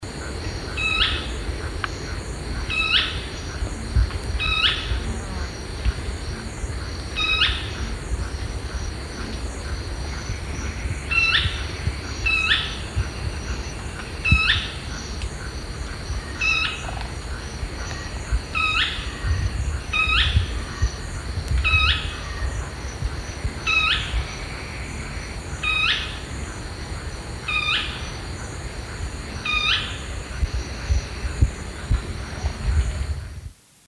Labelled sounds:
Brownish Twistwing (Cnipodectes subbrunneus)
- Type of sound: call
- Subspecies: minor
- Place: Orellana: 'Maxus' road km 37 (27 km SSE Pompeya), Ecuador
- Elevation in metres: 250
- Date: 1994-07-12 10:00